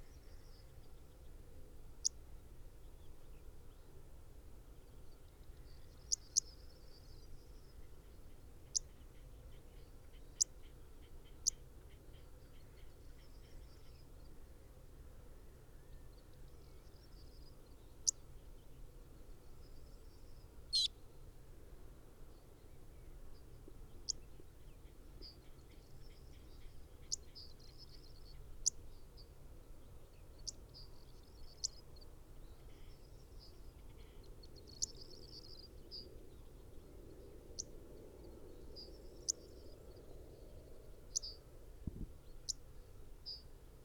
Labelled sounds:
Corn Bunting (Emberiza calandra)